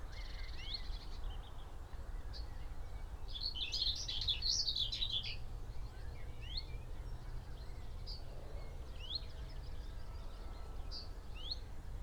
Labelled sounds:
Common Chiffchaff (Phylloscopus collybita)